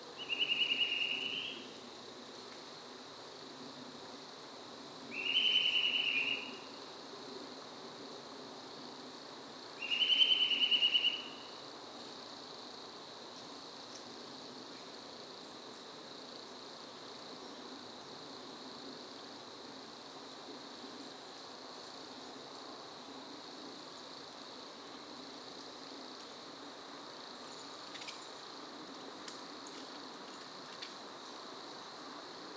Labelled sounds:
Eurasian Nuthatch (Sitta europaea)
- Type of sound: song
- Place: Rochefort-en-Yvelines, Yvelines, Île-de-France, France
- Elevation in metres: 110
- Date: 2020-08-08 06:00